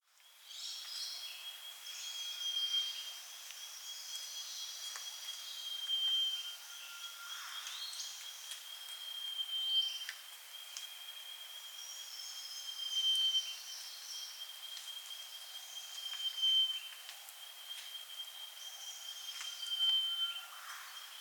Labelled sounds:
Fernwren (Oreoscopus gutturalis)
- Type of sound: song
- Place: Mt Lewis, Queensland, Australia
- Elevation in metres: 550
- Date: 2013-07-29 7:15
- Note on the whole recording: Recorded on the Mt Lewis road. The bird was singing at a distance. At 1:00, a buzzing call of another bird (female?) can be heard. I extracted the sound and uploaded it as another recording, XC170704. Recording was modified: noise removal, high pass filtering (< 500 Hz), amplifying